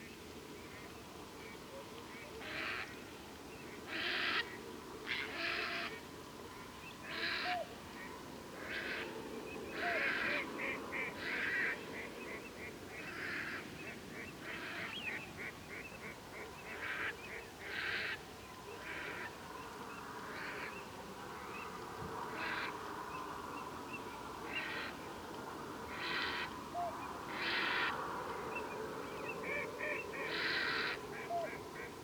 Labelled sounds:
Grey Heron (Ardea cinerea)